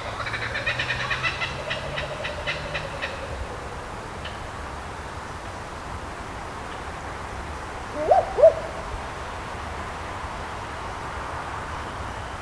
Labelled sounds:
Barking Owl (Ninox connivens)